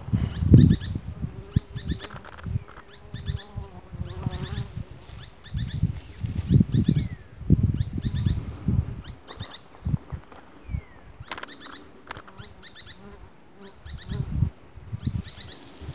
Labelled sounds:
Spix's Spinetail (Synallaxis spixi)
- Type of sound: song